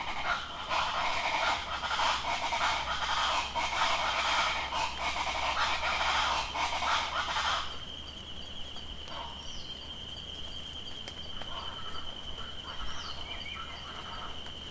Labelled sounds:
Colombian Chachalaca (Ortalis columbiana)
- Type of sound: song